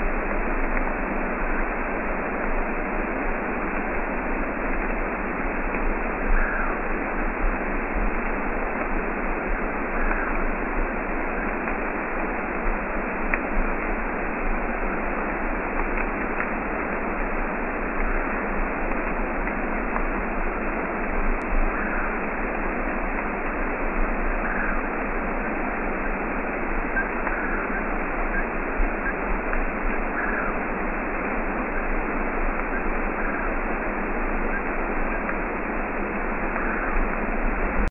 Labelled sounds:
Ocellated Poorwill (Nyctiphrynus ocellatus)
- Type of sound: song